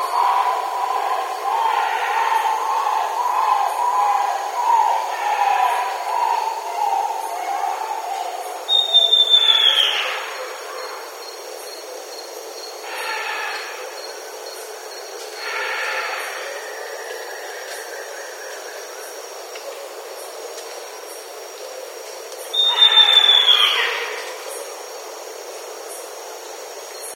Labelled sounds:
Southern Chestnut-tailed Antbird (Sciaphylax hemimelaena)
- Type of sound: song